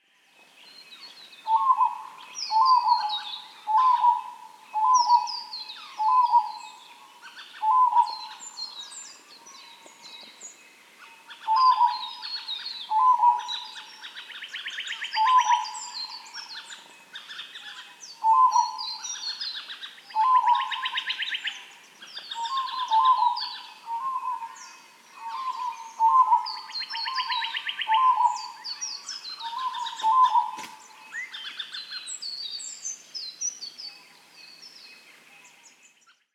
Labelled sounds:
Peaceful Dove (Geopelia placida)
- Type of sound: song
- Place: Gilgai Wetland, Pilliga, New South Wales, Australia
- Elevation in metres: 220
- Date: 2020-06-28 08:30